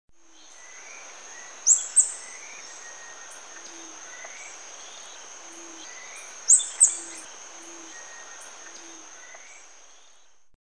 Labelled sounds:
Russet Antshrike (Thamnistes anabatinus)
- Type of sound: call
- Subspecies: intermedius
- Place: Santo Domingo: 'Tinalandia', Ecuador
- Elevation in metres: 800